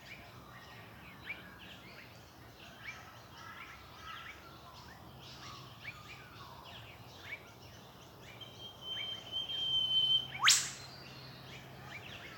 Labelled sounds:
Eastern Whipbird (Psophodes olivaceus)
- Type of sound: song